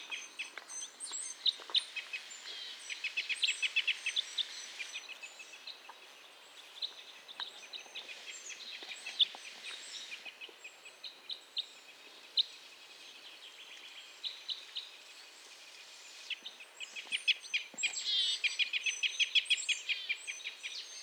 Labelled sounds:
Red Crossbill (Loxia curvirostra)
- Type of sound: alarm call, begging call, call, excitement calls, flight call
- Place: Col de la Faucille, Ain, France
- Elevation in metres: 1300
- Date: 2018-06-25 06:30